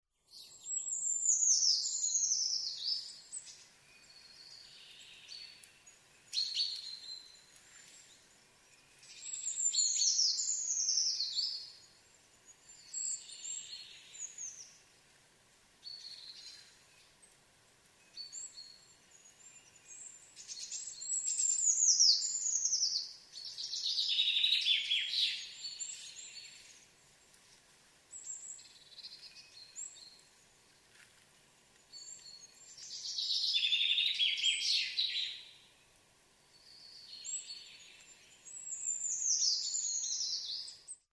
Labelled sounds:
Eurasian Treecreeper (Certhia familiaris)
- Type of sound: song
- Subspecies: familiaris
- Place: Fiby Urskog, Uppland, Sweden
- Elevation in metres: 50
- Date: 2011-04-04 09:20
- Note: Also a few calls